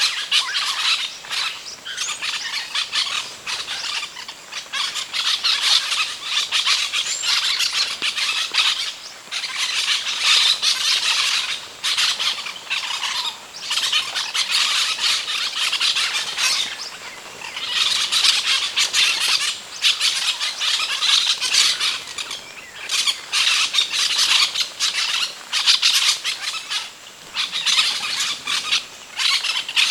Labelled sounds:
Brown-throated Parakeet (Eupsittula pertinax)
- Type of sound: song